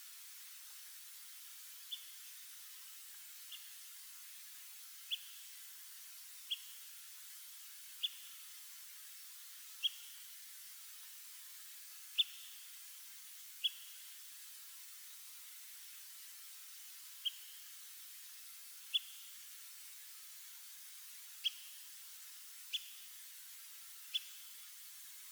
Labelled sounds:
Hammond's Flycatcher (Empidonax hammondii)
- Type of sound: call